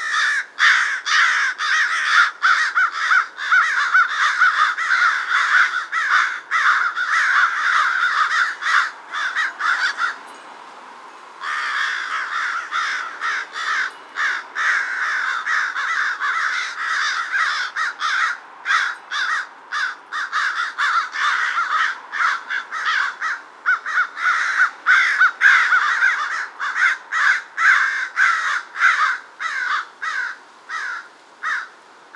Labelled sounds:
American Crow (Corvus brachyrhynchos)
- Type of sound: call